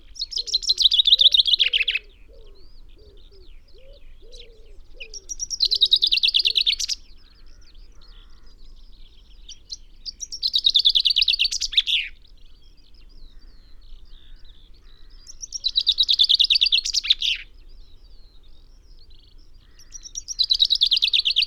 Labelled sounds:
Common Chaffinch (Fringilla coelebs)
- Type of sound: song